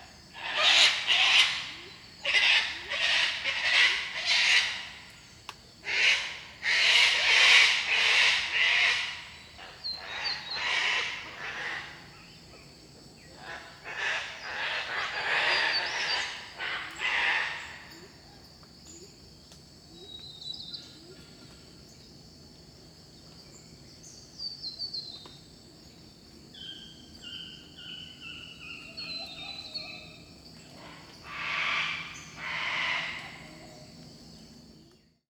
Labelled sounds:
Sulphur-crested Cockatoo (Cacatua galerita)
- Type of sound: call